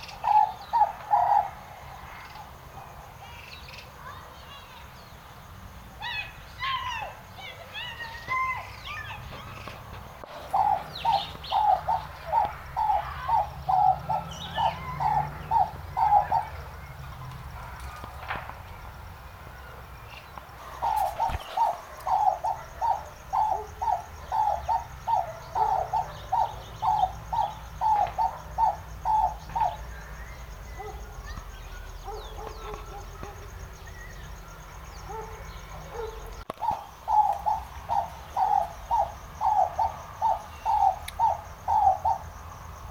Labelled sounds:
Ring-necked Dove (Streptopelia capicola)
- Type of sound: call